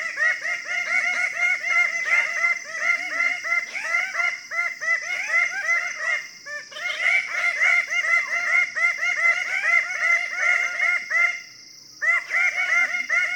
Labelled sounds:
Red Bird-of-paradise (Paradisaea rubra)
- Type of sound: song